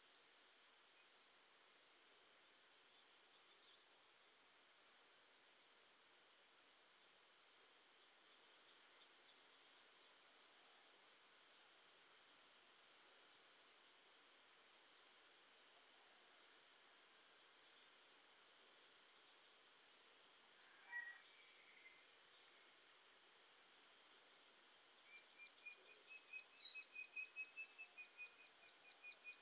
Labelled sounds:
Pied Falconet (Microhierax melanoleucos)